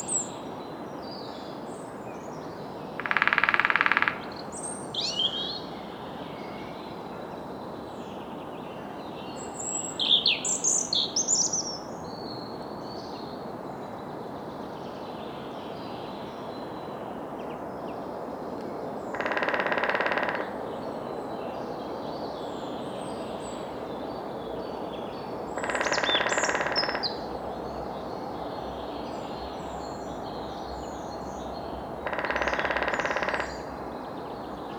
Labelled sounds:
Lesser Spotted Woodpecker (Dryobates minor)
- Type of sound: drumming